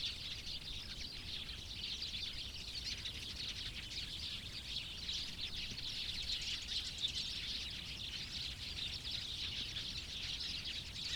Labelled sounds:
Eurasian Tree Sparrow (Passer montanus)
- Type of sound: call